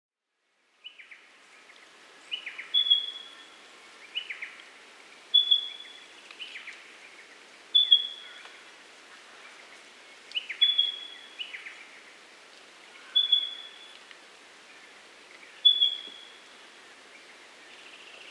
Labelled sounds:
Spotted Pardalote (Pardalotus punctatus)
- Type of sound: song
- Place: Enfield State Forest, New South Wales, Australia
- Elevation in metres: 1100
- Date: 2020-06-26 07:00